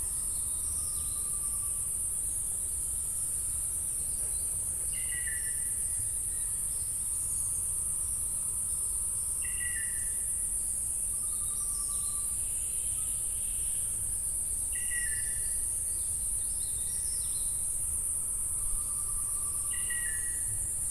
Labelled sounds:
Greater Racket-tailed Drongo (Dicrurus paradiseus)
- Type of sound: song
- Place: ijen east java, Indonesia
- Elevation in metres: 1400
- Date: 2018-10-22 06:30